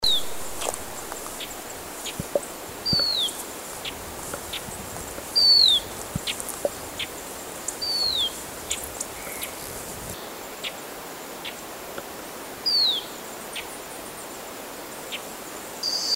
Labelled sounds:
Greyish Baywing (Agelaioides badius)
- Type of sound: call
- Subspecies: badius
- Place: Highway 6, Jujuy/Salta border, Argentina
- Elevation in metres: 800
- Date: 2009-03-14
- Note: A group of birds flushed from a roadside pool one remained and continued with this call for a while